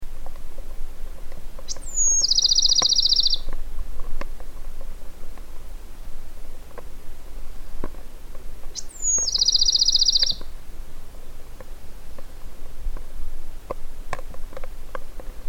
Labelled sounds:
Bewick's Wren (Thryomanes bewickii)
- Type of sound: song
- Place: FR 42, Upper Cave Creek Canyon, Cochise County, Arizona, United States
- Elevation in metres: 1800
- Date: 2014-01-01 08:42